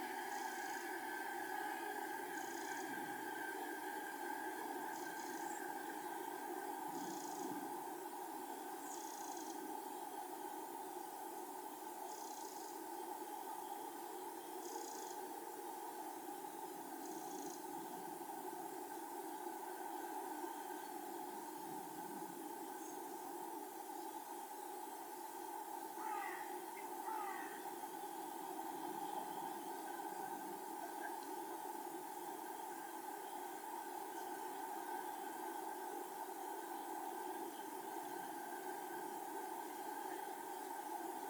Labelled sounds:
Eurasian Wren (Troglodytes troglodytes)
- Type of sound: alarm call